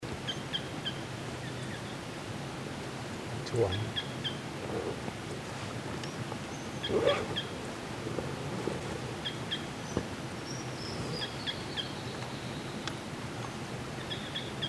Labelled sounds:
Zimmer's Tapaculo (Scytalopus zimmeri)
- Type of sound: call
- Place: Salta: Finca El Candado, Argentina
- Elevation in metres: 2900
- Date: 2009-03-28 07:15
- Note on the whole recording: Tape ref. A 112-122